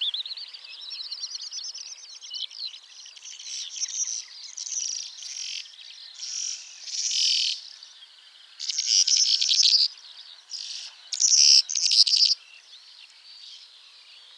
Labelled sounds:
Calandra Lark (Melanocorypha calandra)